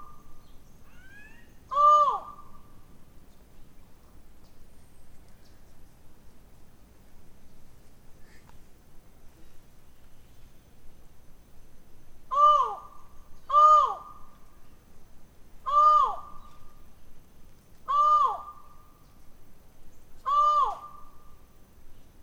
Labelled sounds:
Collared Forest Falcon (Micrastur semitorquatus)
- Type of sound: call